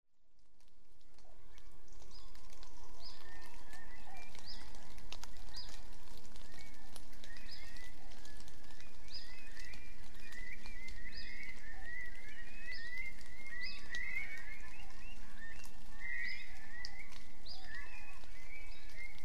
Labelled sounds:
Eurasian Curlew (Numenius arquata)
- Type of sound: call, flight call
- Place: Akcja Siemianowka Bird Ringing Station (near Siemianowka), Podlaskie Voivodeship, Poland
- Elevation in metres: 150
- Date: 2020-09-06 05:00
- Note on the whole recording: Recorded with Wildlife Acoustics SM4. Birds calling from wetland and during flight. Rainy weather